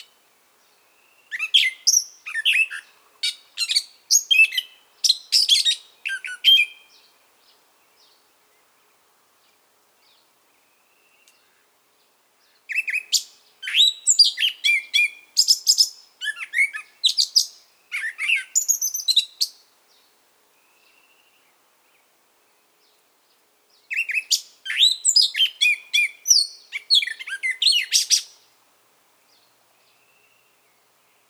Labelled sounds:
Grey Catbird (Dumetella carolinensis)
- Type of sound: song